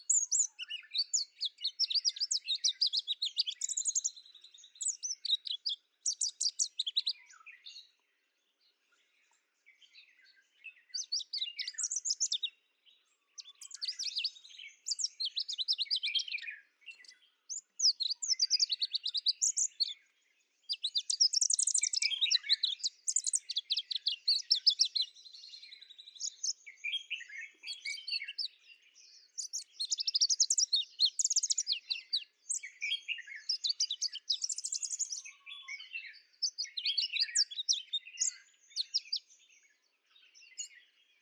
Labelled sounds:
Pallas's Leaf Warbler (Phylloscopus proregulus)
- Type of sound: subsong